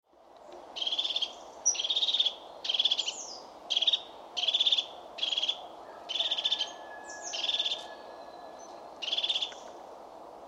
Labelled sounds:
European Crested Tit (Lophophanes cristatus)
- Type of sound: call
- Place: Xinzo, Brión, A Coruña, Galicia, Spain
- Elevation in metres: 100
- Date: 2023-02-12 11:30